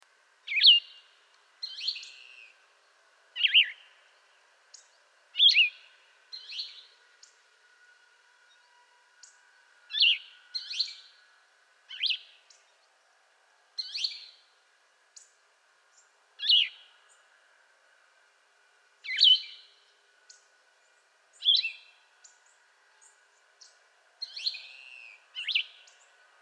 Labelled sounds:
Plumbeous Vireo (Vireo plumbeus)
- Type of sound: song
- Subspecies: plumbeus
- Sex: male
- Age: adult
- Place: Guadalupe Canyon, Peloncillo Mountains, Cochise County, Arizona, United States
- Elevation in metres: 1300
- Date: 2020-08-22 06:37
- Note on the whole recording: singing while foraging, 10 m up in an ash tree; a migrant here?